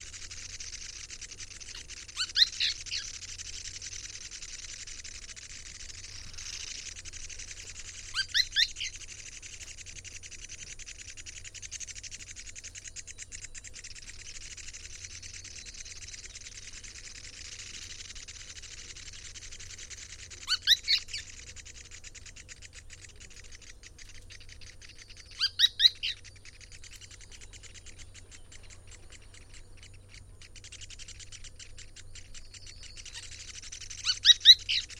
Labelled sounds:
Rufous-breasted Spinetail (Synallaxis erythrothorax)
- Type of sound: begging call
- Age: juvenile
- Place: Nanchital, Ver Mangrove area in the river, Mexico
- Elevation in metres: 20
- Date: 2015-07-15 10:30
- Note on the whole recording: We found a nest and heard chicks inside. An adult comes and enter in the nest. 100% sure so noise of chick at nest and adult coming in